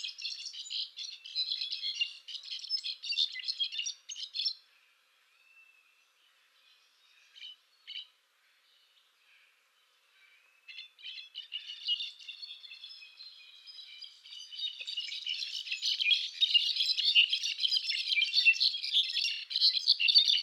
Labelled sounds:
Brown-backed Solitaire (Myadestes occidentalis)
- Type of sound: song